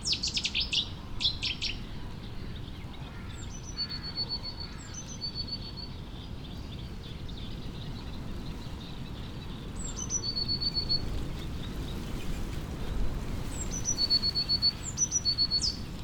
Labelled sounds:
Cetti's Warbler (Cettia cetti)
- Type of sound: song